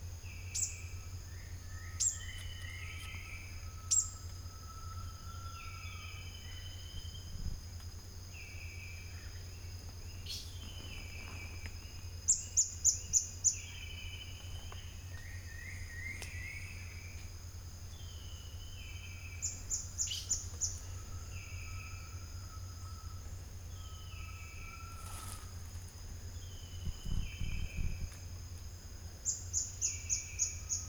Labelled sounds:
Checker-throated Stipplethroat (Epinecrophylla fulviventris)
- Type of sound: song
- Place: Pipeline Road, Soberania National Park, Panama
- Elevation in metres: 70
- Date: 2017-03-23 06:21
- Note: Single elements at 0:00, 0:01, and 0:03, then series at 0:12, 0:19, and 0:28